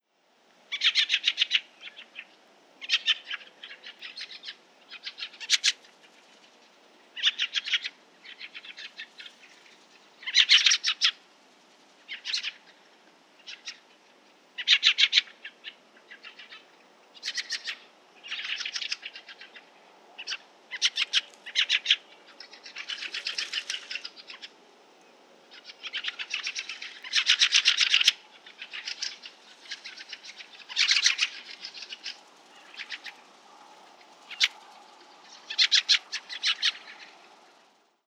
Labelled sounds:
Fieldfare (Turdus pilaris)
- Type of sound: flight call
- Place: Baggböle, Umeå, Västerbottens län, Sweden
- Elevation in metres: 10
- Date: 2021-11-29 13:00